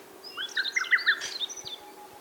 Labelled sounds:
Lesser Cuckoo (Cuculus poliocephalus)
- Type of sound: song
- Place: Gurye-gun, Jeollanam-do, South Korea
- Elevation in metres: 1300
- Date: 2020-06-27 6:47